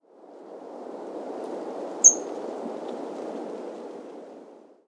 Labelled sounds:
Pacific-slope Flycatcher (Empidonax difficilis)
- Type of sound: call
- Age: adult
- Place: Pinnacles National Park (near PAICINES), San Benito, California, United States
- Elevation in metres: 460
- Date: 2022-03-24 16:29